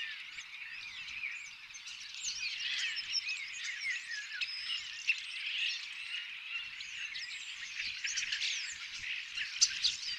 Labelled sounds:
Common Starling (Sturnus vulgaris)